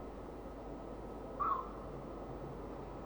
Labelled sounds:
Eurasian Bittern (Botaurus stellaris)
- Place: Hov, Uppsala, Uppsala län, Sweden
- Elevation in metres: 30
- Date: 2023-04-22 22:53